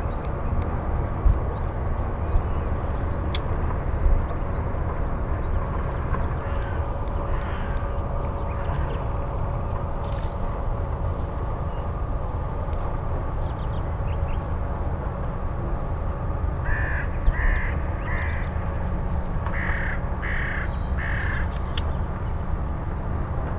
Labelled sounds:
Sedge Warbler (Acrocephalus schoenobaenus)
- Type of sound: call